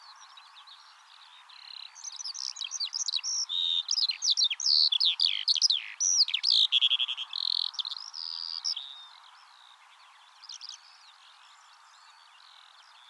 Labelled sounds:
Eurasian Skylark (Alauda arvensis)
- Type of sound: song
- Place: Réserve du GONm (near Saint-Sylvain), Calvados, Normandy, France
- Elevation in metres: 60
- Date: 2024-04-13 09:30